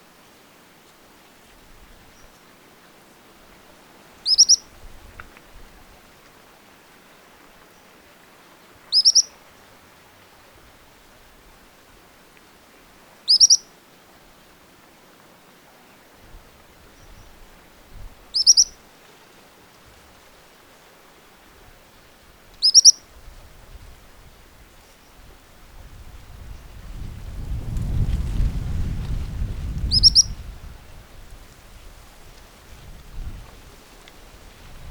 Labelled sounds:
Tropical Kingbird (Tyrannus melancholicus)
- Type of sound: call